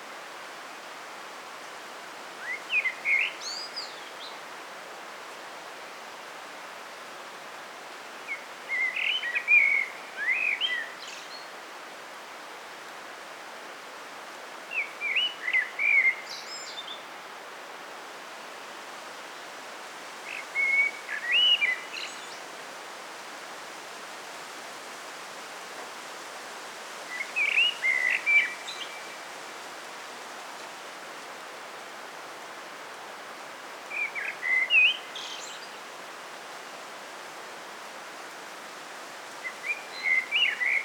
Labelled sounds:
Common Blackbird (Turdus merula)
- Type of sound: song